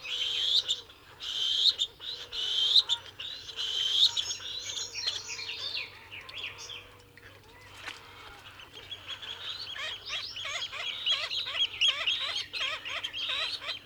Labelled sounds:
Black-necked Grebe (Podiceps nigricollis)
- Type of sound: call